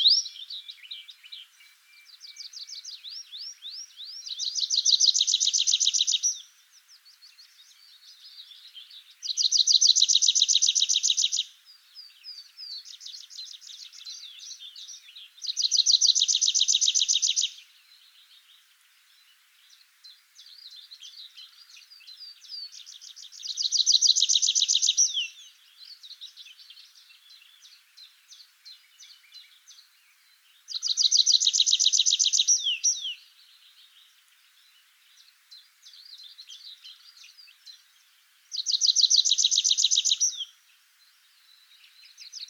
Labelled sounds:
Tree Pipit (Anthus trivialis)
- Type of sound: song